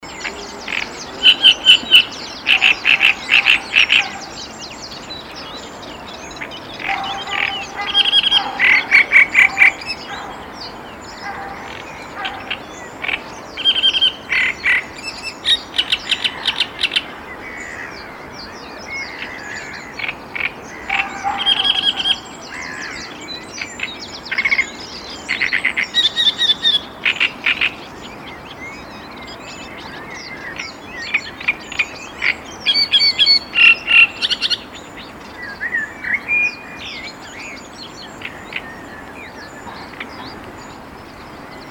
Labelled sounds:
Great Reed Warbler (Acrocephalus arundinaceus)
- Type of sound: song
- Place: Dewsbury sewage works, West Yorkshire, England, United Kingdom
- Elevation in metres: 40
- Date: 2019-05-23 20:00